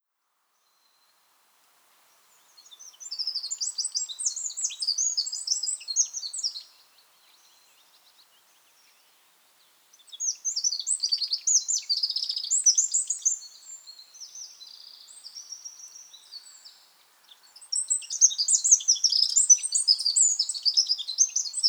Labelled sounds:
Eurasian Wren (Troglodytes troglodytes)
- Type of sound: song
- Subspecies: troglodytes
- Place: Aardla, Kastre Rural Municipality, Tartu maakond, Estonia
- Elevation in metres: 80
- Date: 2020-08-09 07:00